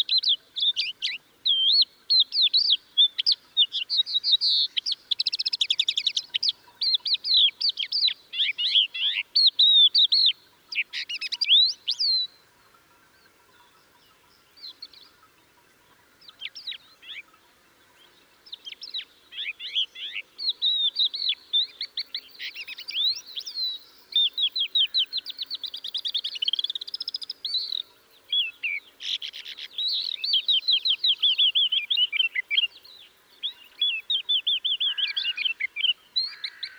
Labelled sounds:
Crested Lark (Galerida cristata)
- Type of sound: song